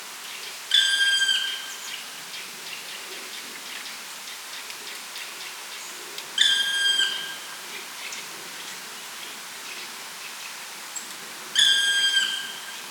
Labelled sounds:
Black Woodpecker (Dryocopus martius)
- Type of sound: call
- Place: Gmina Łubniany (near Kolanowice), województwo opolskie, Poland
- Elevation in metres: 160
- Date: 2022-09-11 09:30